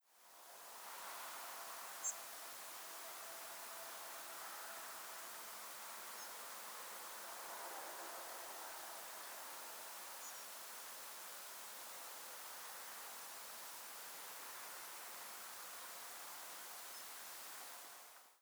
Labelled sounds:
Spotted Flycatcher (Muscicapa striata)
- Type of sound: nocturnal flight call
- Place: Tartu, Tartu City, Tartu maakond, Estonia
- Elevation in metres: 70
- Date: 2020-08-10 03:00
- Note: 2 birds, heavy editing